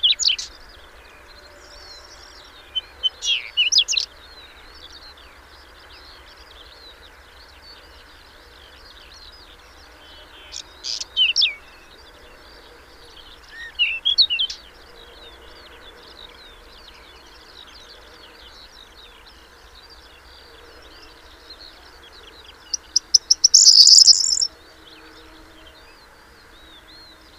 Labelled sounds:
Whinchat (Saxicola rubetra)
- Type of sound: song